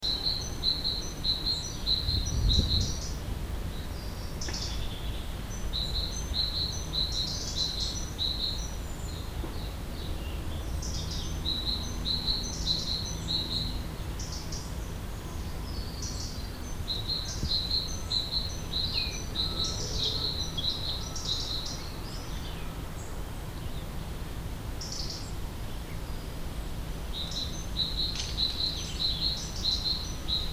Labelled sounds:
Great Tit (Parus major)
- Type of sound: song
- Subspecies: major
- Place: Biscarrosse, Landes, Aquitaine, France
- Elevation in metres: 20
- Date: 2013-10-23 11:30
- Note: Is it a Great Tit? I need confirmation please. I do not know this song. We have heard the common metallic Great Tit's call a few second after this song... I did not find any similar song in XC for this species. Tall trees, pine and oak trees with thick understorey near a lake. Thank you for your help. Regards, Nicole